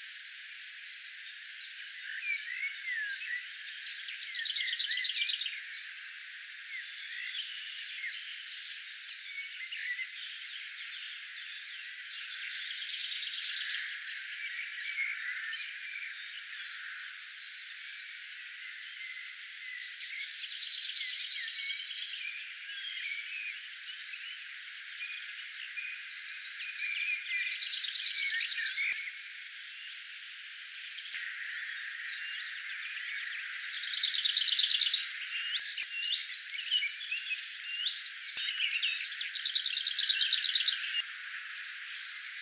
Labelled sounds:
Lesser Whitethroat (Curruca curruca)
- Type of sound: song